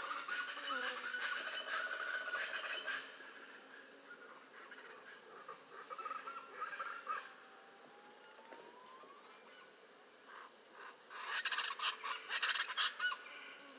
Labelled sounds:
Rufous-bellied Chachalaca (Ortalis wagleri)